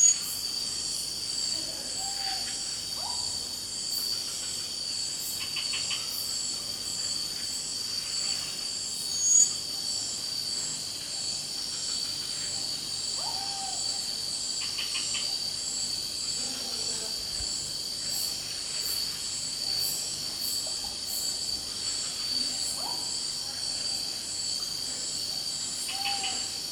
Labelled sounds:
Sunda Scops Owl (Otus lempiji)
- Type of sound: song